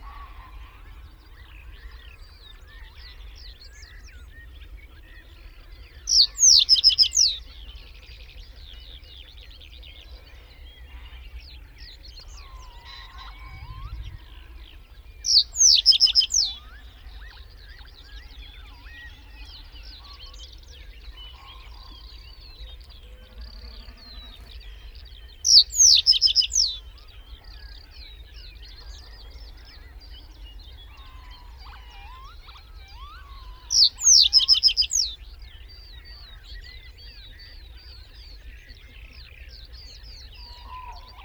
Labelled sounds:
Common Reed Bunting (Emberiza schoeniclus)
- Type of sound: song